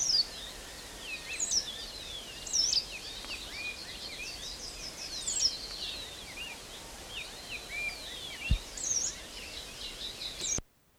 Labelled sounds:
White-naped Brushfinch (Atlapetes albinucha)
- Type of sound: song